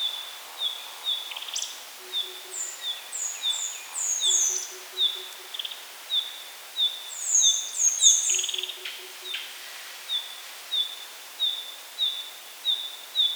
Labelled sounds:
Narcissus Flycatcher (Ficedula narcissina)
- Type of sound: call